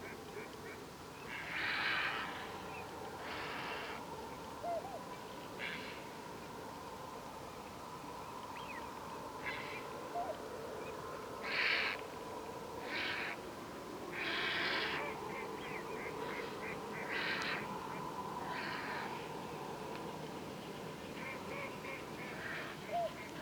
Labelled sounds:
Grey Heron (Ardea cinerea)